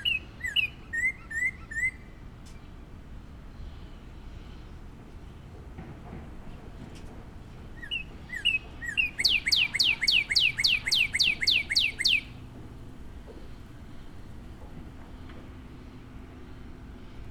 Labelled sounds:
Northern Cardinal (Cardinalis cardinalis)
- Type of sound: song